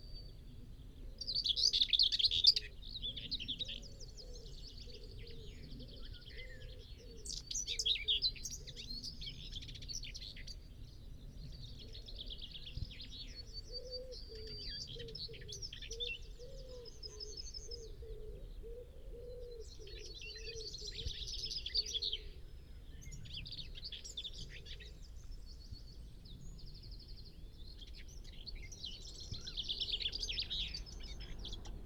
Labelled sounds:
Common Whitethroat (Curruca communis)
- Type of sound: song